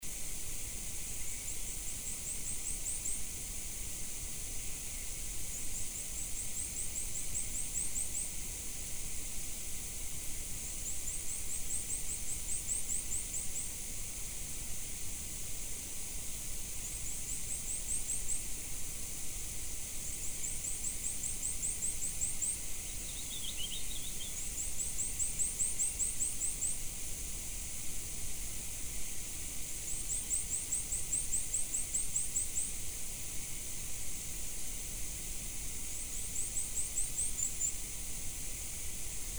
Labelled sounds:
Fawn-breasted Tanager (Pipraeidea melanonota)
- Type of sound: song
- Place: Villa de Leyva, Boyaca, Colombia
- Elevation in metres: 2200
- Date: 2000-07-15 07:30